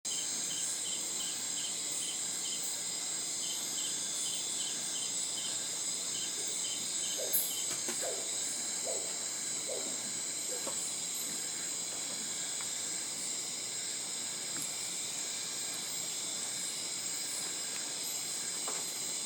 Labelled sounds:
Mottled Owl (Strix virgata)
- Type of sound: song
- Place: El Paujil ProAves Reserve, Santander, Colombia
- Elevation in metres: 190
- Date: 2013-03-05 18:30